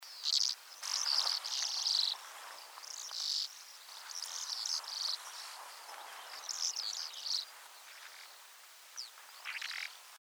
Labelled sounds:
Calandra Lark (Melanocorypha calandra)
- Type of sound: call, song
- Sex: male
- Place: Shirvan National Park, Azerbaijan
- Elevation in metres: -30
- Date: 2022-03-02 09:30